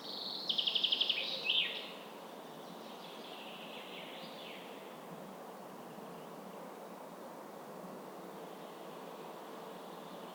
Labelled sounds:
Common Chaffinch (Fringilla coelebs)
- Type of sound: song